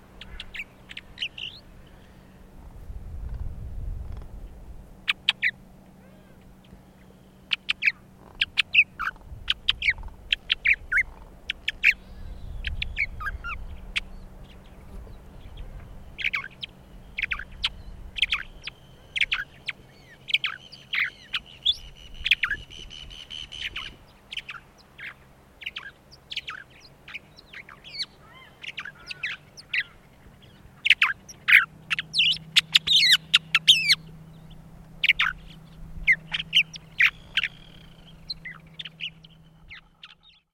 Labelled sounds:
Galapagos Mockingbird (Mimus parvulus)
- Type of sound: song